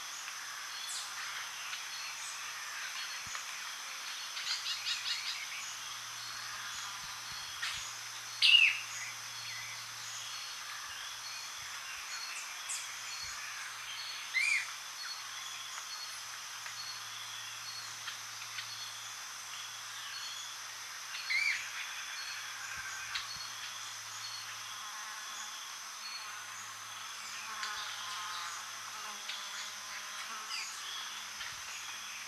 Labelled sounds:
Golden-headed Manakin (Ceratopipra erythrocephala)